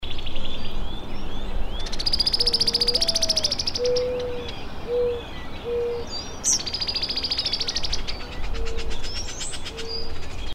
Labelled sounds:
Brown-headed Cowbird (Molothrus ater)
- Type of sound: call
- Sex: female
- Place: White Rocks/Dry Creek Trail Area, Boulder County, Colorado, United States
- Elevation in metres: 1500
- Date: 2015-05-31 05:42
- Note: Emphatic sputtering calls from a female, moving around cottonwood snags by a lake